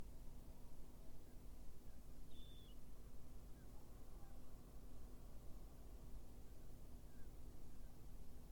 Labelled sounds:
Dunlin (Calidris alpina)
- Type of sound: call, flight call, nocturnal flight call
- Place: Flamborough, East Riding of Yorkshire, United Kingdom
- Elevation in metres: 40
- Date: 2022-04-14 00:12